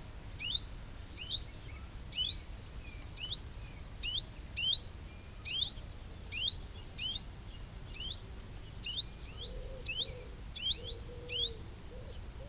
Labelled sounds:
Common Chiffchaff (Phylloscopus collybita)
- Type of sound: call